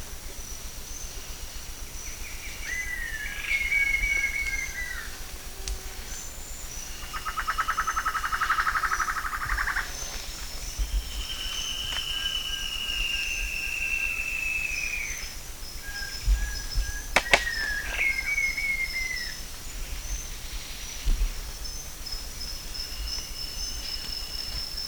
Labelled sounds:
Amazonian Antshrike (Thamnophilus amazonicus)
- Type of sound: song